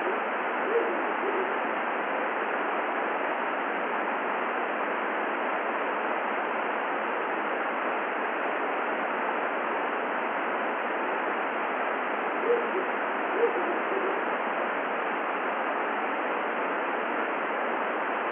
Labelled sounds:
African Wood Owl (Strix woodfordii)
- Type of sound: call